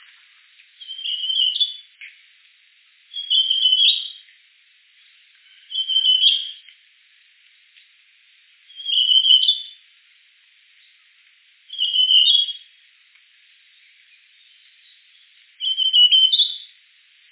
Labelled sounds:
Glossy-black Thrush (Turdus serranus)
- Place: Cabañas San Isidro, Cosanga, Quijos, Napo, Ecuador
- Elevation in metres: 2100
- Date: 2021-09-28 07:30